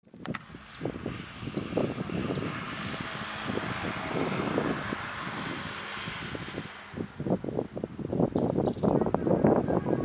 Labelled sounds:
Grey-throated Martin (Riparia chinensis)
- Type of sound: call, flight call
- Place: Barmer, Barmer, Rajasthan, India
- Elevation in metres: 170
- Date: 2015-11-19 09:30
- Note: Flock of 8 birds was hovering continuously near the road on sandy cliff in desert Habitat